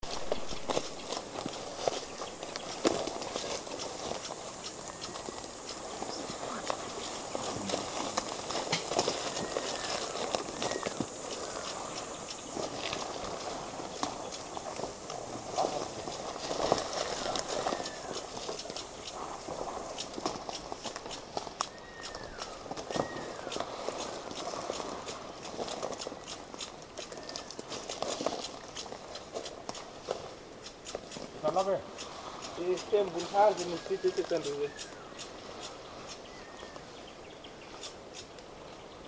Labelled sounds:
Long-billed Bernieria (Bernieria madagascariensis)
- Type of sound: alarm call
- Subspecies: incelebris
- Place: Zombitse-Vohibasia National Park, Madagascar
- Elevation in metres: 800
- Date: 2016-11-22 11:00
- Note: Mobbing a snake and very agitated; this is the Pale Tetraka, the western taxon I believe